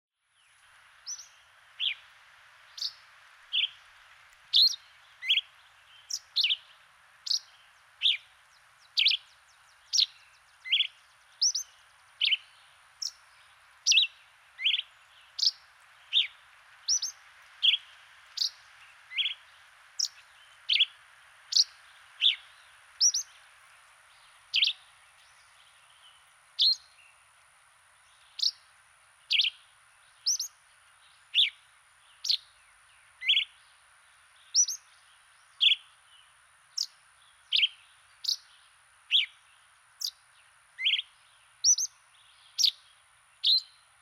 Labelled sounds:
Yellow-green Vireo (Vireo flavoviridis)
- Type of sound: song
- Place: Sabal Palm Sanctuary, Cameron, Texas, United States
- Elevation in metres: 10
- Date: 2011-06-25 12:00
- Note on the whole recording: one of two singing at this location. I don't know if it's the same individual as here: XC149651